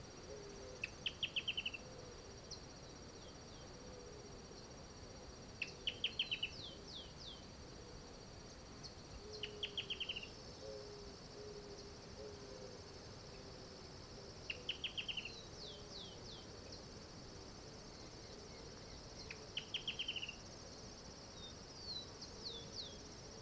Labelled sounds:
Pearly-vented Tody-Tyrant (Hemitriccus margaritaceiventer)
- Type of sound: call, song
- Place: Cañada de las Ovejas, Colón, Entre Ríos, Argentina
- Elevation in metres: 40
- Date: 2022-10-10 17:30